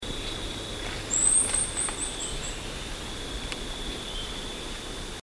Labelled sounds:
Band-tailed Fruiteater (Pipreola intermedia)
- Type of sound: call, song
- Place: Sacramento Alto, La Paz, BO, Bolivia
- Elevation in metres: 2500
- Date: 2019-10-02 18:08
- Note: a for me inaudible song, maybe mice or is it a bird?